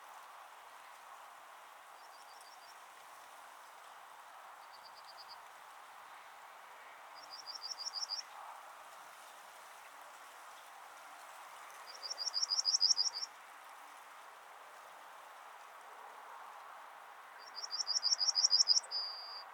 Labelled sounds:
Yellowhammer (Emberiza citrinella)
- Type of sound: call, song
- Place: Arklow, Wicklow, County Wicklow, Ireland
- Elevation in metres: 20
- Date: 2022-07-26 09:30